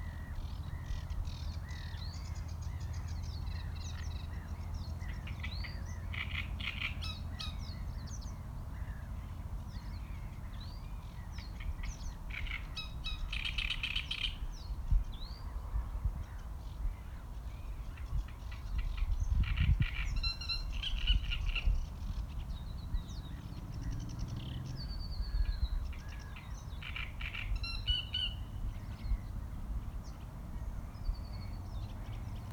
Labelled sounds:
Great Reed Warbler (Acrocephalus arundinaceus)
- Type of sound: song